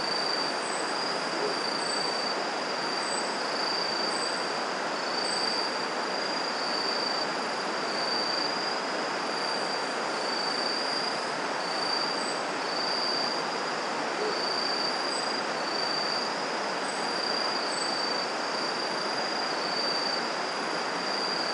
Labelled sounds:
African Wood Owl (Strix woodfordii)
- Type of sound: call
- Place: Mafuta_camp_site_forest_edge_near_Mafuta_village_South_Ukingu_(aka_Nguru)_Tanzania, Tanzania
- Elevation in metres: 603
- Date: 2021-08-16 4:35